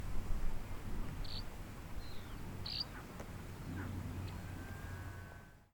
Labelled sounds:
Broad-billed Sandpiper (Calidris falcinellus)
- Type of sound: flight call
- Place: Ostvorpommern (near Mesekenhagen), Mecklenburg-Vorpommern, Germany
- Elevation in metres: 0
- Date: 2017-09-01 18:00